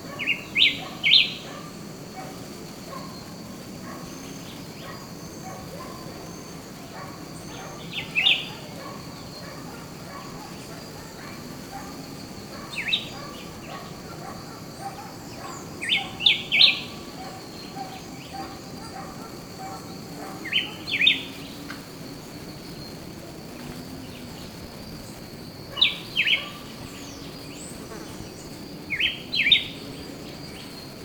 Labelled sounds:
Black-whiskered Vireo (Vireo altiloquus)
- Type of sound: song